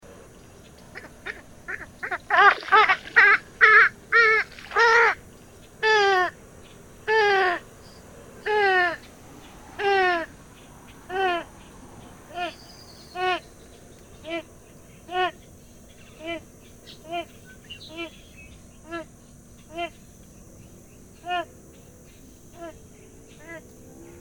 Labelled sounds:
Grey-headed Swamphen (Porphyrio poliocephalus)
- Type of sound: call
- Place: Chapel Trail Nature Preserve, Pembroke Pines, Broward Co., Florida, United States
- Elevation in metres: 8
- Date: 2012-05-19 11:00
- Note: response to playback from one of two adults in dense wetland growth. These birds are part of an established population in southern Florida